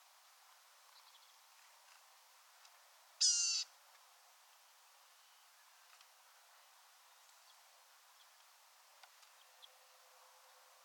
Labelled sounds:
Blue-grey Gnatcatcher (Polioptila caerulea)
- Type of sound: call